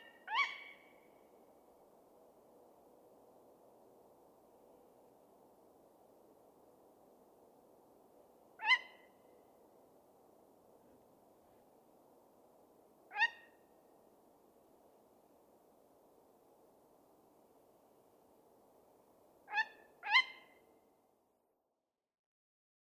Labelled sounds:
Tawny Owl (Strix aluco)
- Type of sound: call